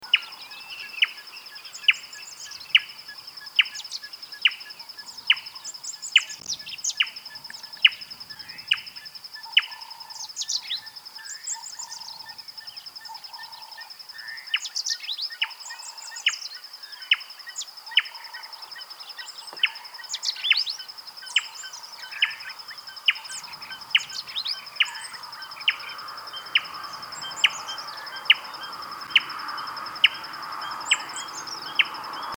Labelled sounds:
Grey Wren-Warbler (Calamonastes simplex)
- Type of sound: call
- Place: Road past Engikaret, Monduli, Arusha Region, Tanzania
- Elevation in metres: 1400
- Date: 2017-11-13 08:29